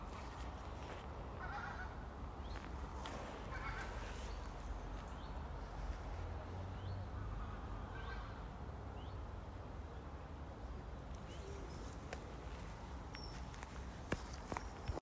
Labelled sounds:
Greylag Goose (Anser anser)
- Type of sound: call
- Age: adult
- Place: Highbridge CP (near Highbridge), Somerset, England, United Kingdom
- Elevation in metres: 10
- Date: 2021-09-15 11:33